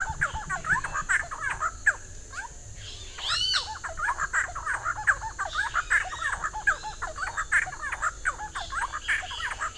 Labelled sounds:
Giant Wren (Campylorhynchus chiapensis)
- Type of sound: call, song
- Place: Mapastepec, Chiapas, Mexico
- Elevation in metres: 20
- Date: 2018-12-20 10:30